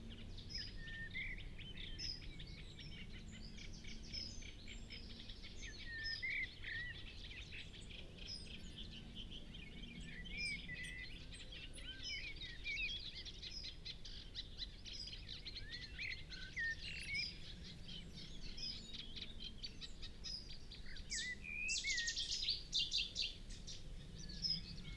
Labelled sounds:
Cetti's Warbler (Cettia cetti)
- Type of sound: song